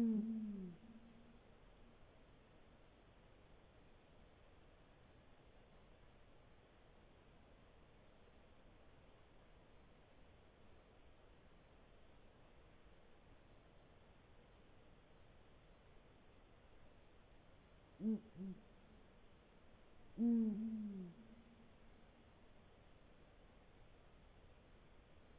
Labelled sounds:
Blakiston's Fish Owl (Bubo blakistoni)
- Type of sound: duet